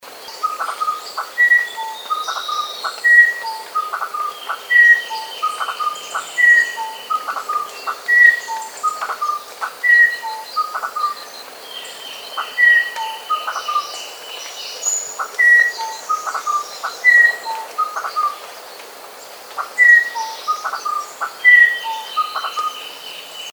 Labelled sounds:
Song Wren (Cyphorhinus phaeocephalus)
- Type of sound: song
- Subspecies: phaeocephalus
- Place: Buenaventura Reserve, El Oro, Ecuador
- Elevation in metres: 950
- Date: 2002-07-24 09:00